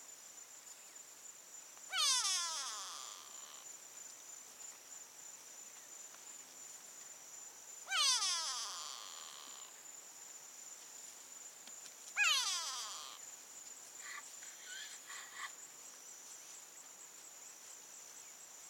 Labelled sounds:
Grey Go-away-bird (Crinifer concolor)
- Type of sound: call
- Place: Kruger Park, Ehlanzeni, Mpumalanga, South Africa
- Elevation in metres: 320
- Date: 2018-07-25 07:25